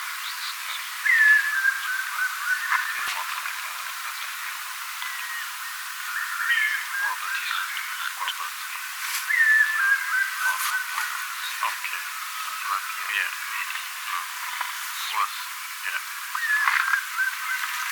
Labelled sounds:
Lizard Buzzard (Kaupifalco monogrammicus)
- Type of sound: call, song
- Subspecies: monogrammicus
- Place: Ajebandele, Ijebu East, Ogun State, Nigeria
- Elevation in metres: 80
- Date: 2018-02-01 11:00
- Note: calls of three different individuals